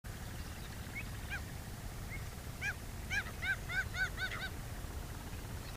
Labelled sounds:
Slender-billed Gull (Chroicocephalus genei)
- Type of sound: call
- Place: salinas de bonanza, sanlúcar de barrameda, cádiz, andalucía, Spain
- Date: 2016-06-18
- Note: El hábítat consiste en una marisma salinera que es de los pocos lugares de España en que cría esta especie